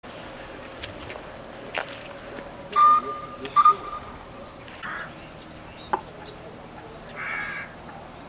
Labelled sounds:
Common Pheasant (Phasianus colchicus)
- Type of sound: song
- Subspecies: turcestanicus
- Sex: male
- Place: Chinaz, Chinaz District, Tashkent Province, Uzbekistan
- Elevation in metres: 260
- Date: 2014-05-12 11:00